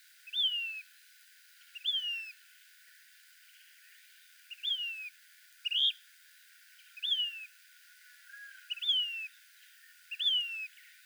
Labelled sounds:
Say's Phoebe (Sayornis saya)
- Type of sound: song